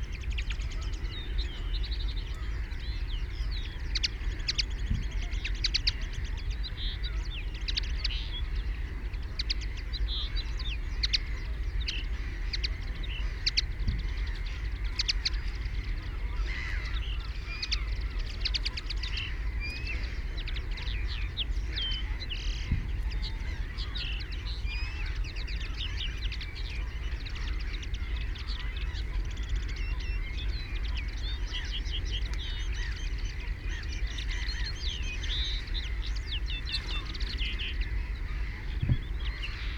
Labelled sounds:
Common Linnet (Linaria cannabina)